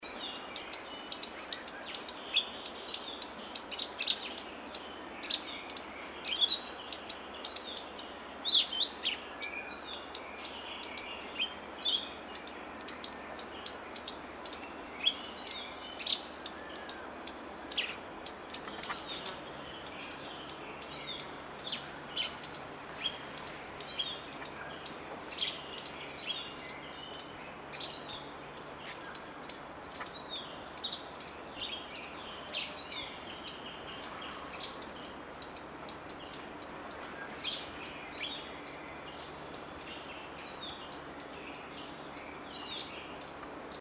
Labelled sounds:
White-tailed Crested Flycatcher (Elminia albonotata)
- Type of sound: call
- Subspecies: albonotata
- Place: Kericho Tea Estates, Kenya
- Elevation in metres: 2000
- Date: 2017-12-01 16:00